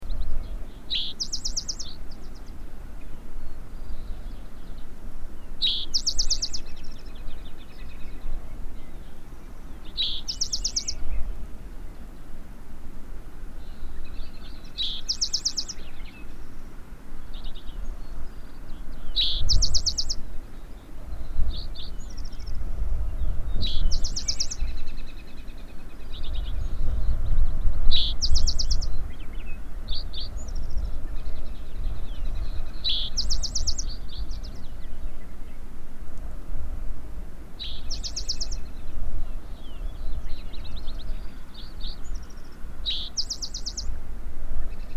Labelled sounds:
Spotted Towhee (Pipilo maculatus)
- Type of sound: song
- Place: CR39N, San Miguel County, Colorado, United States
- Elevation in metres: 2300
- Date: 2014-05-23 19:12
- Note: Bird singing from atop gambel oak bushes in scattered area of grazing land/old burn area on cold spring late afternoon. ~25m from mic